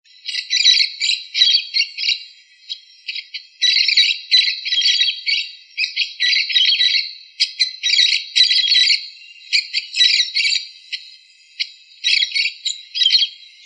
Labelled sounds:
Pileated Parrot (Pionopsitta pileata)
- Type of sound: flight call
- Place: Intervales State Park, São Paulo, Brazil
- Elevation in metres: 850
- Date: 2011-02-11 10:30